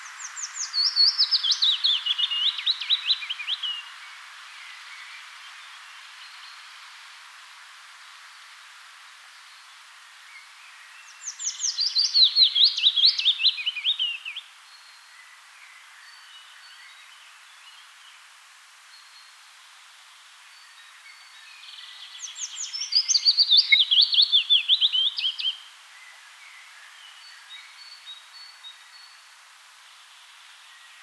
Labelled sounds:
Willow Warbler (Phylloscopus trochilus)
- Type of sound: song
- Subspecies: acredula
- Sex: male
- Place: Kuligow, Mazowieckie region, Poland
- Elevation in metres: 90
- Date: 2012-05-12 14:35
- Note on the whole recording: song of a male